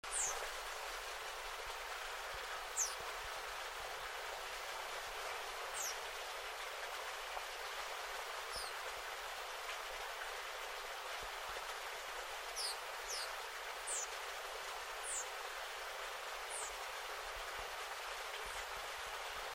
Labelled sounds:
Silver-backed Tanager (Stilpnia viridicollis)
- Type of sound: call
- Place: Aypate, Piura, Peru
- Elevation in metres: 2750
- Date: 2000-07-03 10:00
- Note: score for single call